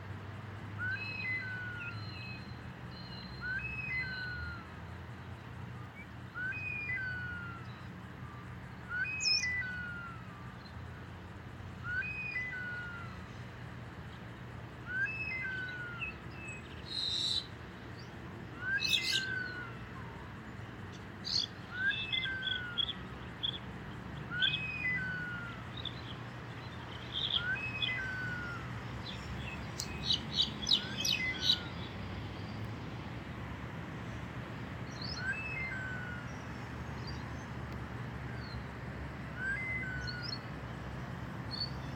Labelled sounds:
Bush Stone-curlew (Burhinus grallarius)
- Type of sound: song